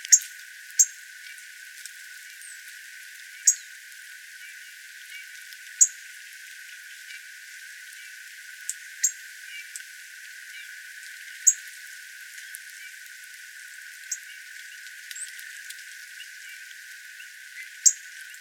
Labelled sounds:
Hawfinch (Coccothraustes coccothraustes)
- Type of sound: call